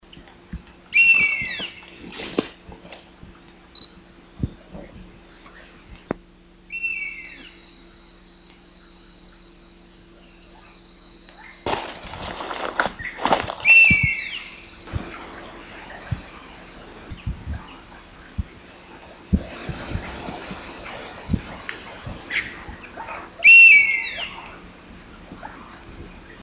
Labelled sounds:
Grey-lined Hawk (Buteo nitidus)
- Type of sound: call
- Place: Cuesta del Piton, Peru
- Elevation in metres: 350
- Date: 2009-05-19 08:00